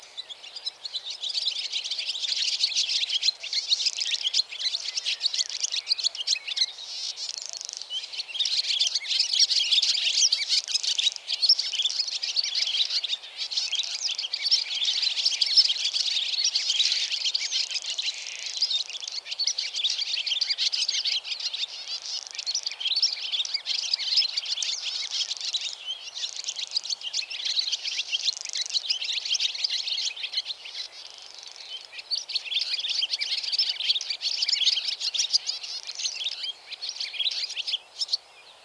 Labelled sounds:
Barn Swallow (Hirundo rustica)
- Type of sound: song
- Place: Wartburgkreis (near Werra-Suhl-Tal), Kassel, Thüringen, Germany
- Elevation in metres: 220
- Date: 2022-06-01 08:00